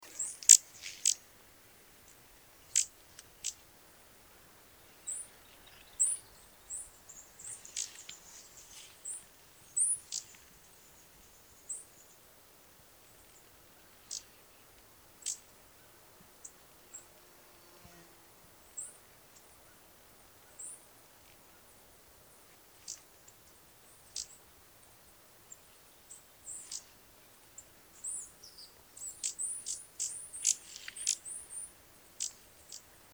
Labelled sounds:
Purple-backed Thornbill (Ramphomicron microrhynchum)
- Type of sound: call
- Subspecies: microrhynchum
- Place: Yanacocha reserve, Pichincha, Ecuador
- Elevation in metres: 3500
- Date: 2010-07-18 07:00
- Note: calls from a foraging female bird